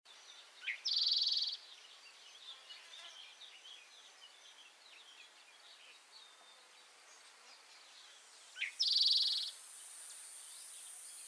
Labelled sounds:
Spotted Towhee (Pipilo maculatus)
- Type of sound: song
- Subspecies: montanus
- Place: Portal, Arizona, United States
- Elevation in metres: 1400
- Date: 2011-06-22 15:58
- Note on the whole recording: short introduction